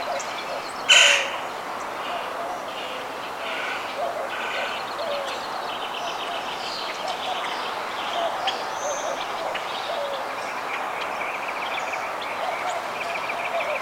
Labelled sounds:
Gila Woodpecker (Melanerpes uropygialis)
- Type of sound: call